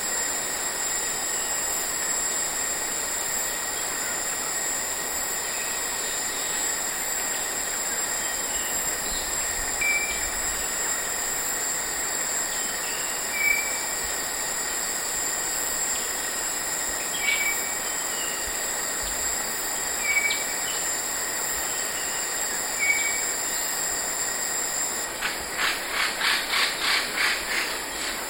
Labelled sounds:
Maroon-breasted Philentoma (Philentoma velata)